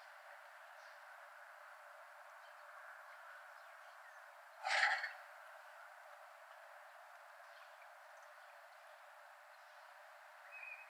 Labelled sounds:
Common Blackbird (Turdus merula)
- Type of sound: call